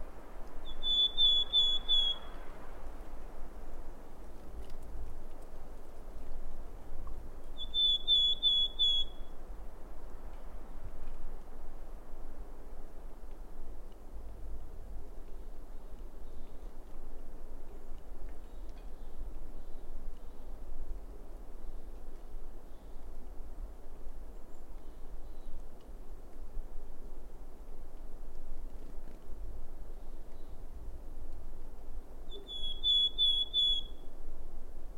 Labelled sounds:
Willow Tit (Poecile montanus)
- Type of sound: song